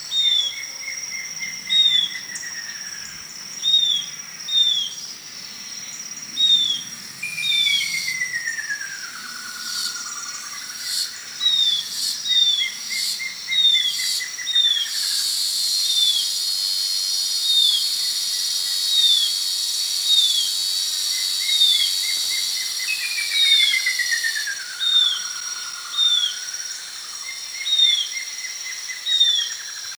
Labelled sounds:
Unicolored Antwren (Myrmotherula unicolor)
- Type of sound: song